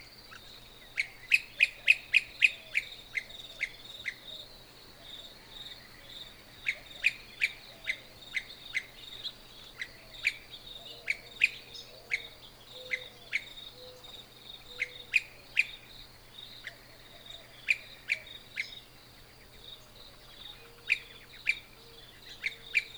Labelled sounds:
Brown-crested Flycatcher (Myiarchus tyrannulus)